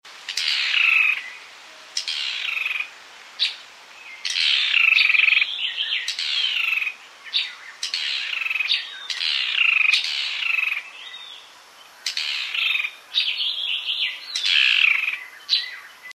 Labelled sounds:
Black-backed Puffback (Dryoscopus cubla)
- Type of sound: song
- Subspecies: hamatus
- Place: Enseleni Nature Reserve, South Africa
- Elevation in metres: 50
- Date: 2010-01-07 9:09
- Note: Seems to be just within the range for D.c.hamatus but close to the edge of the range of D.c.cubla according to Roberts Birds of Southern Africa VIIth edition